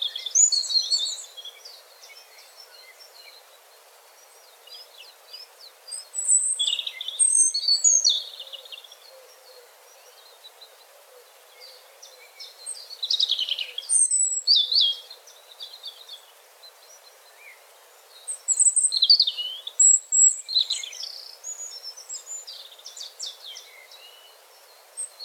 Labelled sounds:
European Robin (Erithacus rubecula)